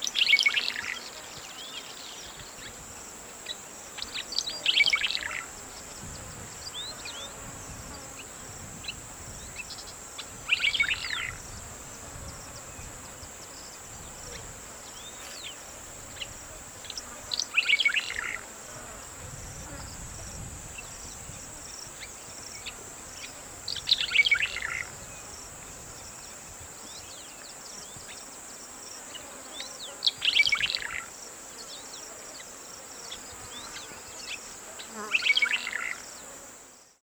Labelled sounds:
Red-breasted Swallow (Cecropis semirufa)
- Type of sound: song